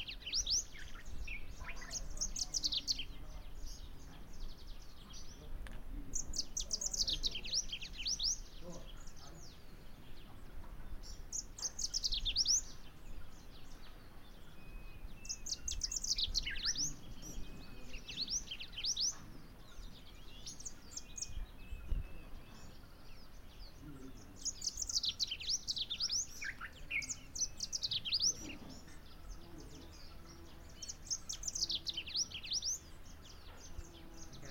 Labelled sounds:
White-bellied Canary (Crithagra dorsostriata)
- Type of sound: song